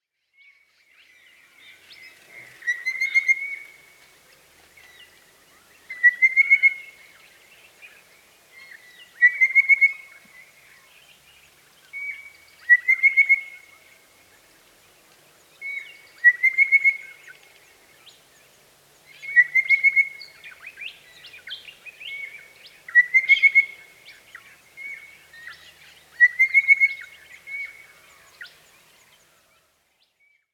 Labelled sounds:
Red-browed Pardalote (Pardalotus rubricatus)
- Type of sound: song
- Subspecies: rubricatus
- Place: Tibooburra, New South Wales, Australia
- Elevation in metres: 190
- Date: 2016-09-05 08:00